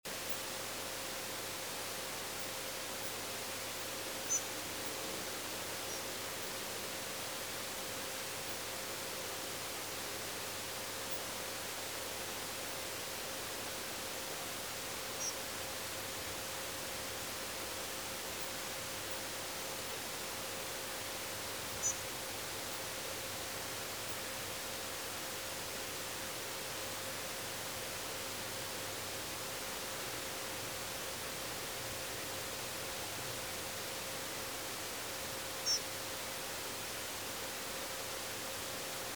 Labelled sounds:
Spotted Flycatcher (Muscicapa striata)
- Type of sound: flight call, nocturnal flight call
- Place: Sgeith Chùrr, Highland, Scotland, United Kingdom
- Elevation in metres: 220
- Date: 2020-08-13 04:28